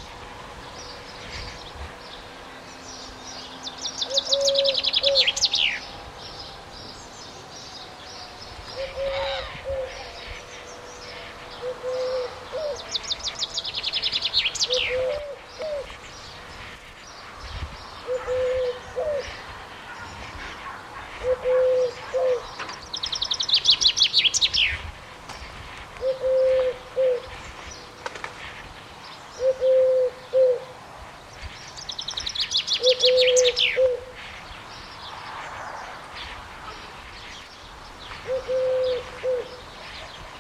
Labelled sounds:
Eurasian Collared Dove (Streptopelia decaocto)